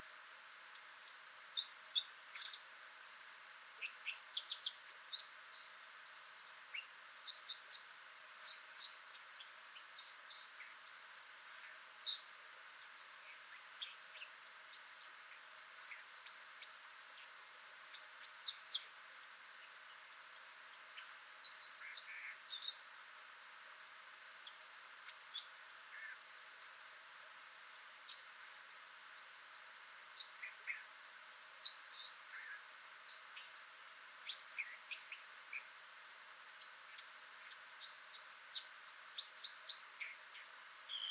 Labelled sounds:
White-throated Dipper (Cinclus cinclus)
- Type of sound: song
- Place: Menétrux-en-Joux, Jura, Bourgogne-Franche-Comté, France
- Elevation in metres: 650
- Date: 2022-01-29 17:00